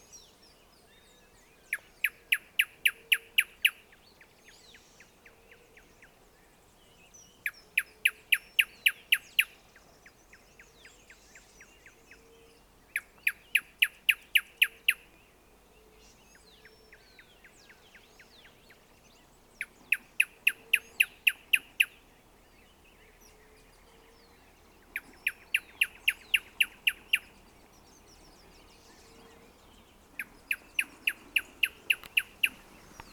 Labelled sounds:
Elegant Crescentchest (Melanopareia elegans)
- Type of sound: song